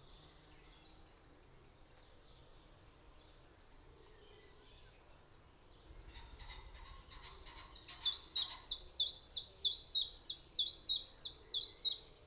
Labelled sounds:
Common Chiffchaff (Phylloscopus collybita)
- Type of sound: song